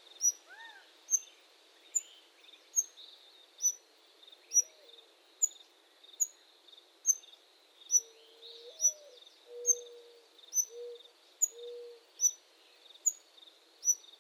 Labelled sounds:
Blue-throated Mountaingem (Lampornis clemenciae)
- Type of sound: song